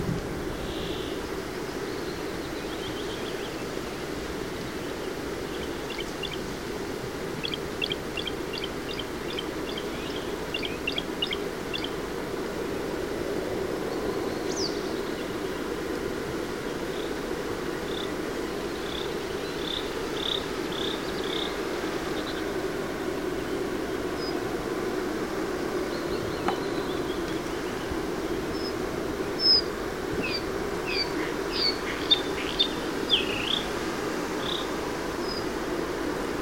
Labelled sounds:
Bluethroat (Luscinia svecica)
- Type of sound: song
- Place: Hetta, Finland
- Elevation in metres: 400
- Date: 2012-06-29 03:40